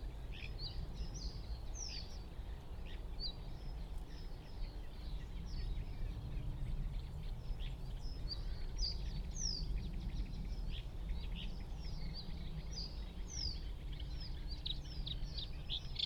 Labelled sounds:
Eurasian Reed Warbler (Acrocephalus scirpaceus)
- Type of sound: song